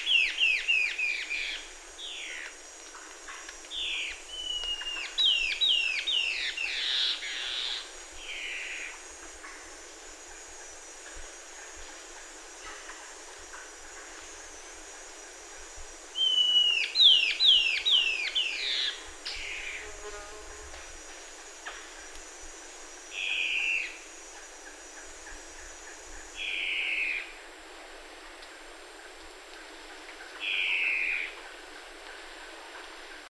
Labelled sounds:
White-breasted Antbird (Rhegmatorhina hoffmannsi)
- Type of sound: song